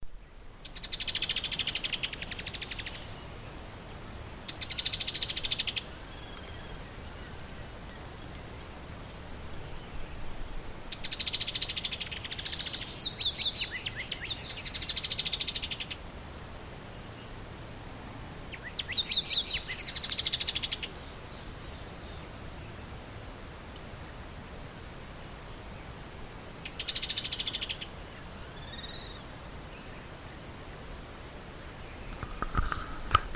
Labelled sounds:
Layard's Warbler (Curruca layardi)
- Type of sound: alarm call
- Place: Graaff-Reinet, Western District, Eastern Cape, South Africa
- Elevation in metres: 1100
- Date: 2014-04-20 16:00